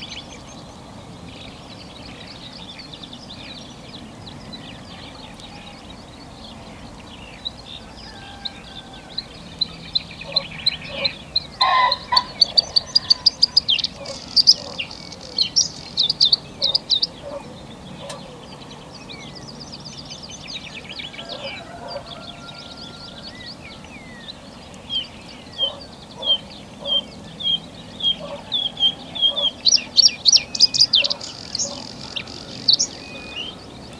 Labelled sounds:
Bluethroat (Luscinia svecica)
- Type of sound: song